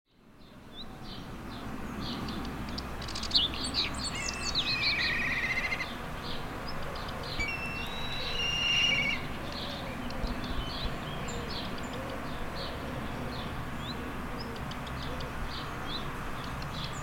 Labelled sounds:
Black Kite (Milvus migrans)
- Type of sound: call
- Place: Delta de la Dranse, Haute-Savoie, France
- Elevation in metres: 380
- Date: 2013-05-02